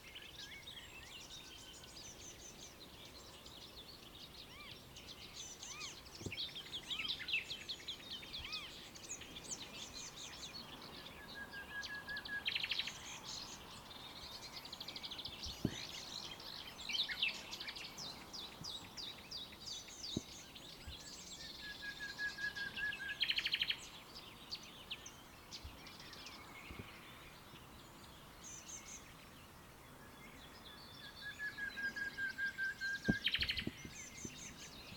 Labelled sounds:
Common Nightingale (Luscinia megarhynchos)
- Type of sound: song